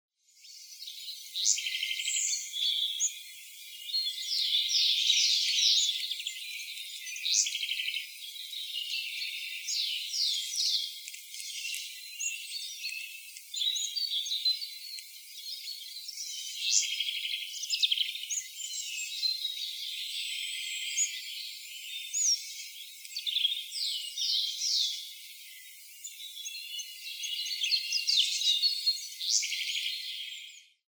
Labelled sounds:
Willow Tit (Poecile montanus)
- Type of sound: call, song
- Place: Not far from Putten, Netherlands
- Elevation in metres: 10
- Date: 2011-03-19
- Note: Display calls at 1, 7, 16 and 29 seconds